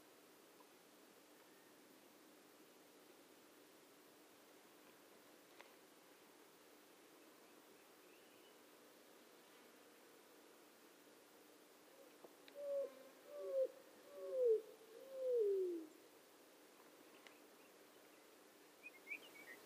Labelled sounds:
Greater Roadrunner (Geococcyx californianus)
- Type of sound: song